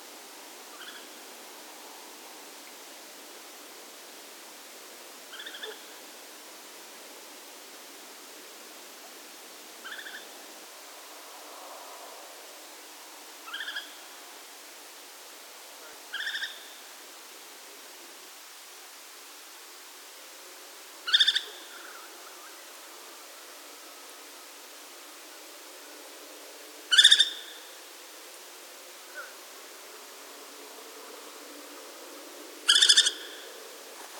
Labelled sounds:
Northern Hawk-Owl (Surnia ulula)